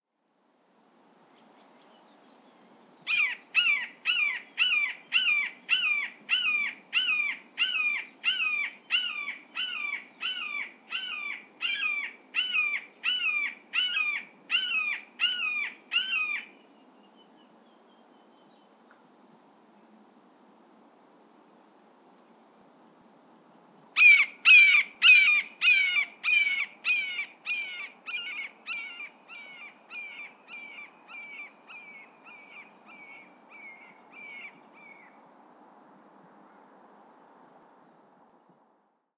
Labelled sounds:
Red-shouldered Hawk (Buteo lineatus)
- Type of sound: call
- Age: adult
- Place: Laguna Lake, San Luis Obispo County, California, United States
- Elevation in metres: 40
- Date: 2020-02-21 15:42
- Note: Bird up in eucalyptus tree. Responded to playback. First call series from perched bird, second from bird in flight. Same bird as XC530992 .(Rode iXY stereo/cardiod mic, Rode Rec app, iphone 5s)